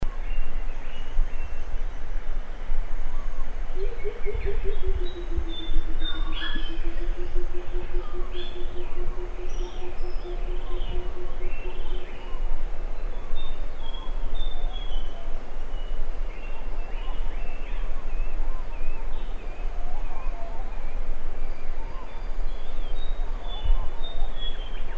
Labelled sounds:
Pheasant Coucal (Centropus phasianinus)
- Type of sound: song
- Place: Wooroonooran, Cairns Regional, Queensland, Australia
- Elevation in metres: 360
- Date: 2010-10-12 09:30